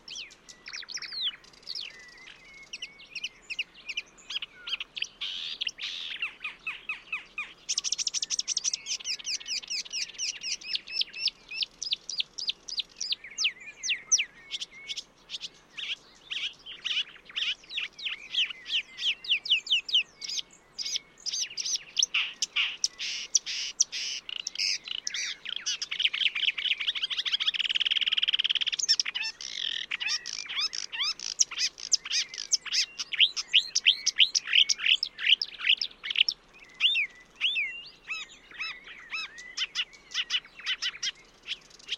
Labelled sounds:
Marsh Warbler (Acrocephalus palustris)
- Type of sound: song